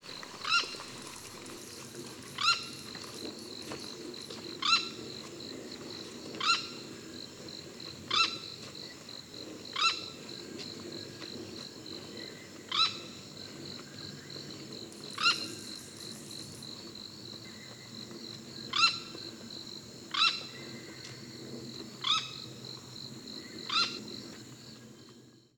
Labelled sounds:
Red-vented Barbet (Psilopogon lagrandieri)
- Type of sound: call
- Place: Phong Nha-Ke Bang National Park, Bo Trach District, Quang Binh province, Vietnam
- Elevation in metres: 260
- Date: 2013-01-13 15:20